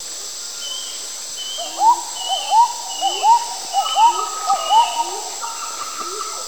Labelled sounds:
Amboyna Cuckoo-Dove (Macropygia amboinensis)
- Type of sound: song
- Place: Biak, Indonesia
- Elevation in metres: 70
- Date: 2019-08-23 07:55